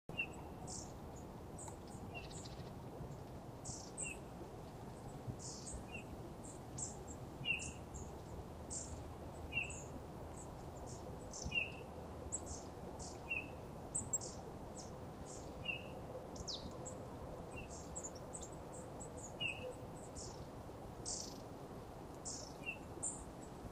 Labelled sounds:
Eurasian Bullfinch (Pyrrhula pyrrhula)
- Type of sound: call
- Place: Dahme-Spreewald (near Heidesee), Brandenburg, Germany
- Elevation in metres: 40
- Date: 2015-11-16 14:25